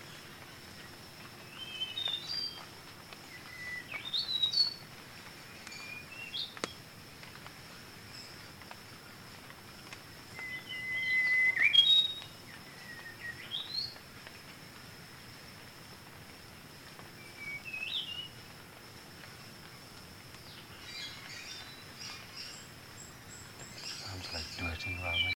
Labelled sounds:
Shade Bush Warbler (Horornis parens)